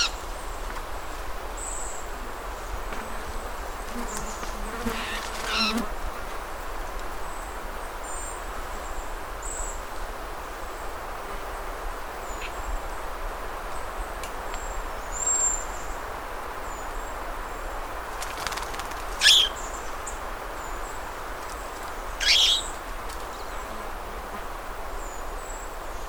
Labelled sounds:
Spotted Towhee (Pipilo maculatus)
- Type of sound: call